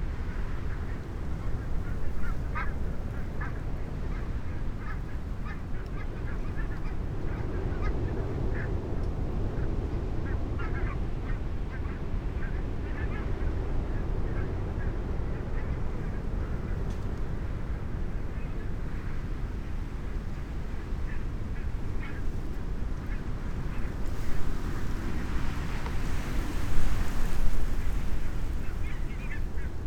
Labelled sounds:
Barnacle Goose (Branta leucopsis)